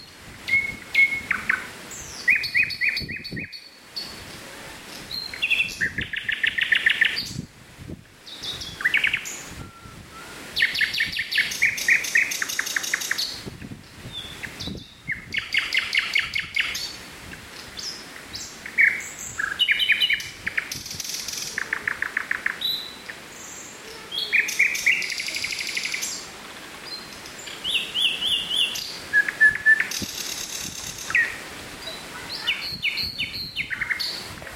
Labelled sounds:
Thrush Nightingale (Luscinia luscinia)
- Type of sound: song
- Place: Gmina Widuchowa, Gryfino County, West Pomeranian Voivodeship, Poland
- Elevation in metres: 40
- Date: 2011-05-05 10:30